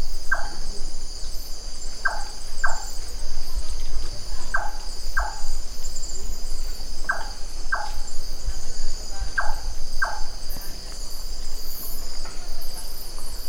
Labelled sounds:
Large-tailed Nightjar (Caprimulgus macrurus)
- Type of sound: call